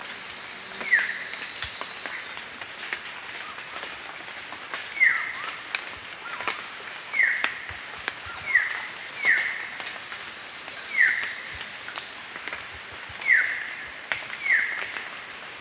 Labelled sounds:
Cayenne Jay (Cyanocorax cayanus)
- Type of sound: call
- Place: Km 67 area, Bolivar, Venezuela
- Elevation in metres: 100
- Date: 2002-08-03 07:00
- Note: ID certainty 90%. (Archiv. tape 159 side A track 1 seq. A)